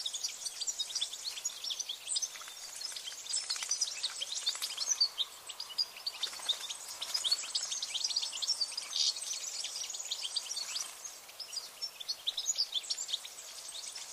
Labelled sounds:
European Goldfinch (Carduelis carduelis)